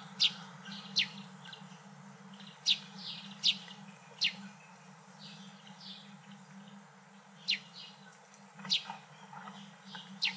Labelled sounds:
Eurasian Tree Sparrow (Passer montanus)